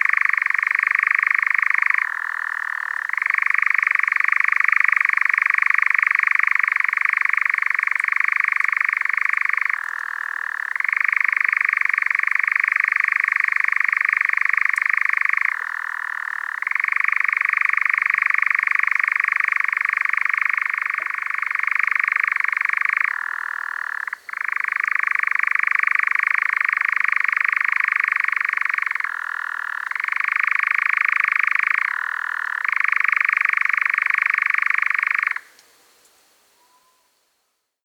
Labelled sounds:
European Nightjar (Caprimulgus europaeus)
- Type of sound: song